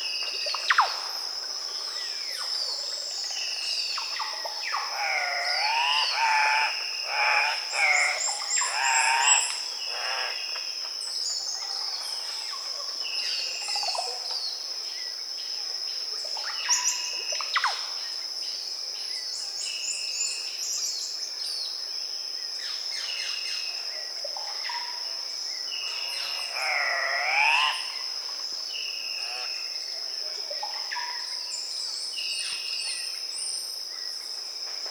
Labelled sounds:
Andean Cock-of-the-rock (Rupicola peruvianus)
- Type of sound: song